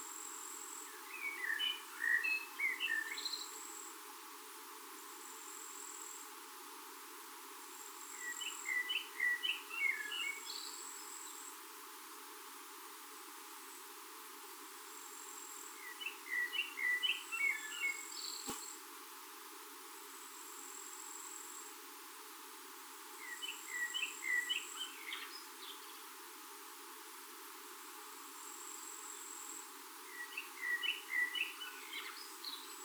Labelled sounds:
Common Blackbird (Turdus merula)
- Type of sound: song